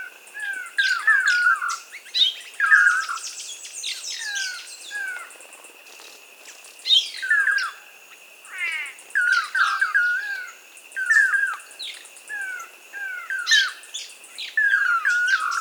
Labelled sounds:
Lance-tailed Manakin (Chiroxiphia lanceolata)